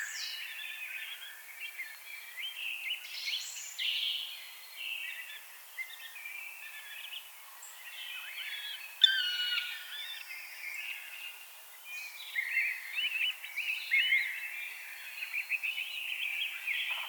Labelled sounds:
Black Woodpecker (Dryocopus martius)